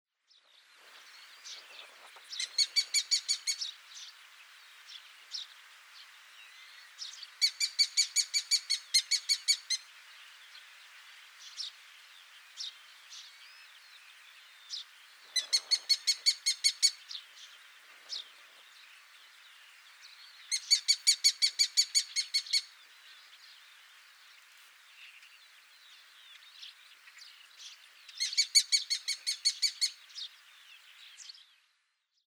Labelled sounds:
Red-footed Falcon (Falco vespertinus)
- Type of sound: call
- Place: Arikti, Akmola, Kazakhstan
- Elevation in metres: 320
- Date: 2013-06-18 16:45
- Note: Call when perched